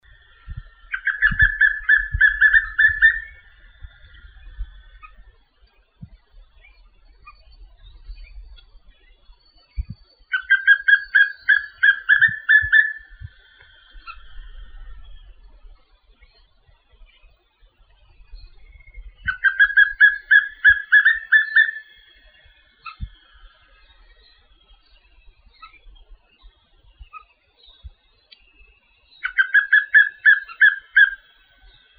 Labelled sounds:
Wing-barred Piprites (Piprites chloris)
- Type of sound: song
- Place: Intervales State Park, São Paulo, Brazil
- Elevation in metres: 850
- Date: 2011-02-11 16:45